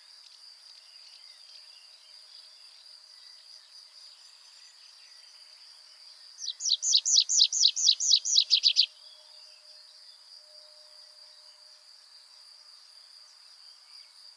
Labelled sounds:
Tree Pipit (Anthus trivialis)